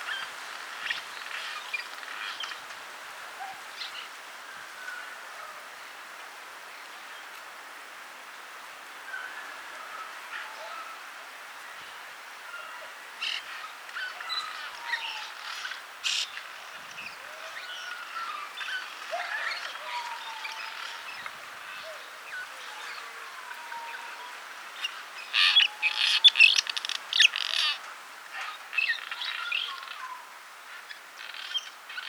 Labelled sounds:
American Cliff Swallow (Petrochelidon pyrrhonota)
- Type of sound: call